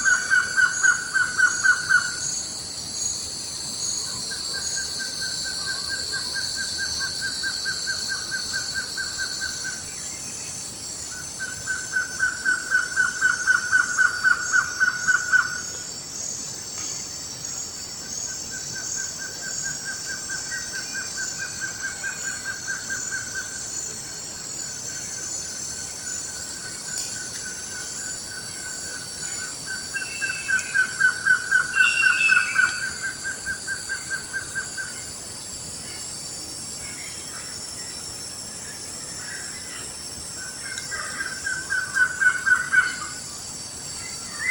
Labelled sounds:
Gartered Trogon (Trogon caligatus)
- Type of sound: song